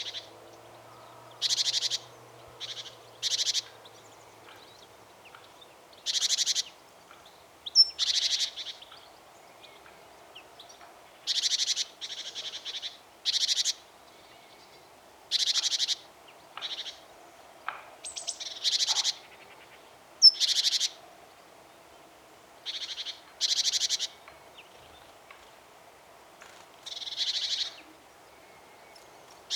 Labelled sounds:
Great Tit (Parus major)
- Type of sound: alarm call